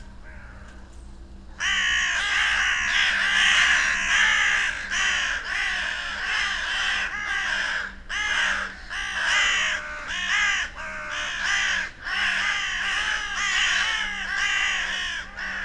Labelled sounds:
Carrion Crow (Corvus corone)
- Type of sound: alarm call, call
- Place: Galez, Hautes-Pyrénées, Occitanie, France
- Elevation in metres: 460
- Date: 2019-11-15 12:16
- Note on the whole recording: Tascam DR05 and Wildtronics parabole. Is there a predation by a Goshawk? I suppose